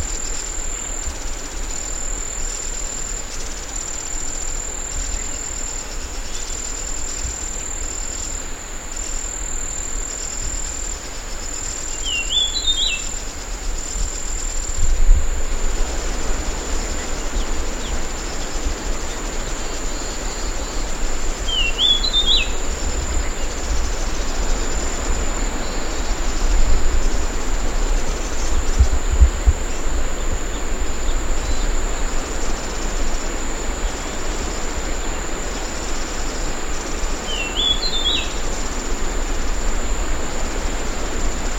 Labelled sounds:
Dusky Fulvetta (Schoeniparus brunneus)
- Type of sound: song